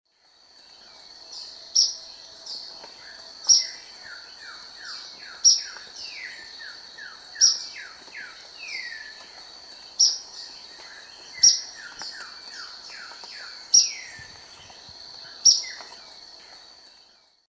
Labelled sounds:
Ornate Flycatcher (Myiotriccus ornatus)
- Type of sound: call
- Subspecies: phoenicurus
- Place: Napo: 3 km NW Guagua Sumaco, Ecuador
- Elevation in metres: 1260
- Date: 2001-11-29